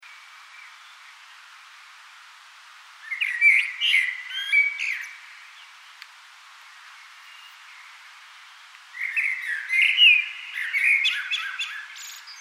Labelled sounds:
Common Blackbird (Turdus merula)
- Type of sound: song
- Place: Wilhelmshaven, Niedersachsen, Germany
- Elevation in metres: 4
- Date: 2015-03-08 05:58
- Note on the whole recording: City Thrush, urban area, on tree top, in background the idividual of previous recording XC216359 can be heard, continued by XC216368